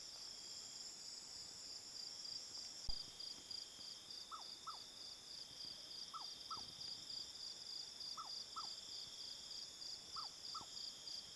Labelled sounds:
Nubian Nightjar (Caprimulgus nubicus)
- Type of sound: song